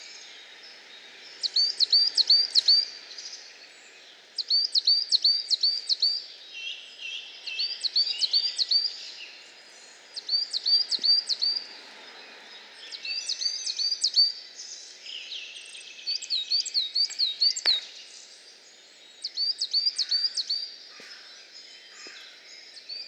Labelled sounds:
Coal Tit (Periparus ater)